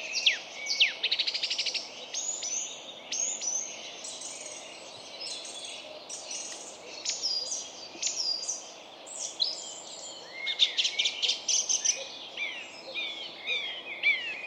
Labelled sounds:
Song Thrush (Turdus philomelos)
- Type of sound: song